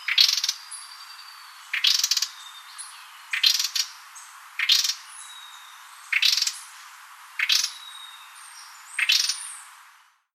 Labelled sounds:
Grey-breasted Wood Wren (Henicorhina leucophrys)
- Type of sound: alarm call
- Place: Un Poco del Choco, Pichincha, Ecuador
- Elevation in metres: 900
- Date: 2014-11-27 08:30